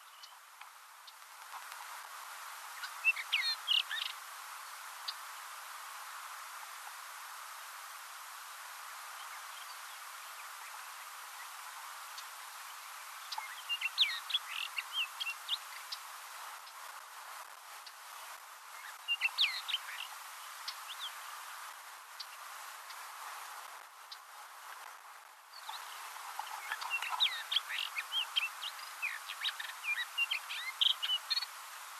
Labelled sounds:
Eastern Orphean Warbler (Curruca crassirostris)
- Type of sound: call, song
- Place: Parvar, Mahdishahr, Mazandaran Province, Iran
- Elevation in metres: 1900
- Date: 2019-05-02 14:00
- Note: Female call and male song